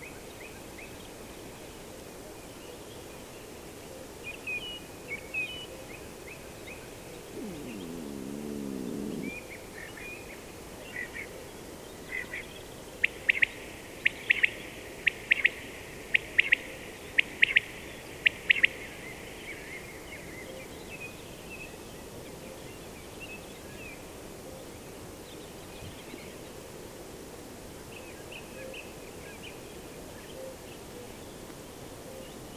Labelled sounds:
Common Quail (Coturnix coturnix)
- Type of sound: song